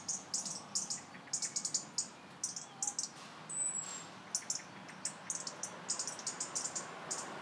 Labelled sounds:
European Robin (Erithacus rubecula)
- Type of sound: alarm call
- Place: New Road, Rumney, Cardiff, Wales, United Kingdom
- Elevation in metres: 10
- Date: 2016-05-11 14:00